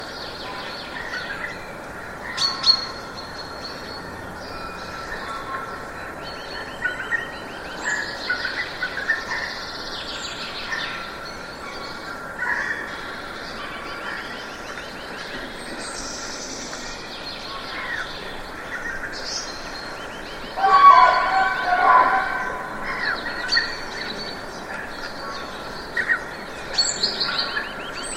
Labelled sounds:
Eurasian Jay (Garrulus glandarius)
- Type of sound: call
- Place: Angarnsjöängen, Vallentuna, Stockholm County, Sweden
- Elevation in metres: 20
- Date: 2016-04-10 09:00